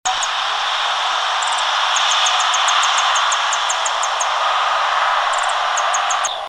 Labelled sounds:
Red Fody (Foudia madagascariensis)
- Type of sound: call
- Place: Rodrigues I, Mauritius
- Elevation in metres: 80
- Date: 2002-02-22 10:00
- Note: Introduced species